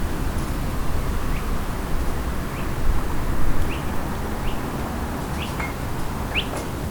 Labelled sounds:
Spotted Crake (Porzana porzana)
- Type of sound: flight call
- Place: Amersfoort, Amersfoort, Utrecht, Netherlands
- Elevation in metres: 10
- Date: 2019-06-23 01:20